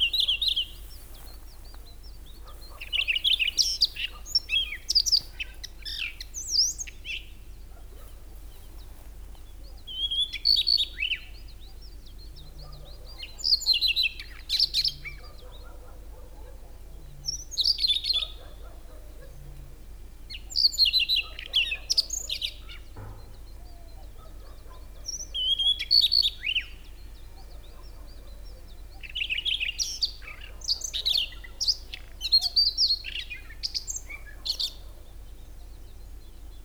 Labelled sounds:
Siberian Rubythroat (Calliope calliope)
- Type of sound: song